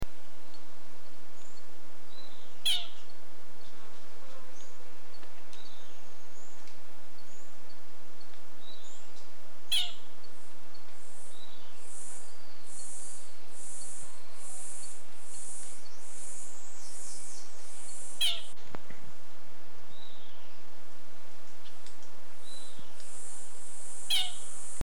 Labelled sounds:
Kinglet Manakin (Machaeropterus regulus)
- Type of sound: call
- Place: Reserva Ecológica de Guapiaçu, RJ, Brazil
- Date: 2006-09-13 10:30